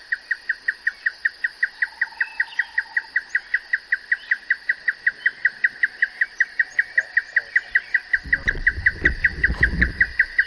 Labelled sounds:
Fagerskjeggfugl (Megalaima eximia)
- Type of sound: song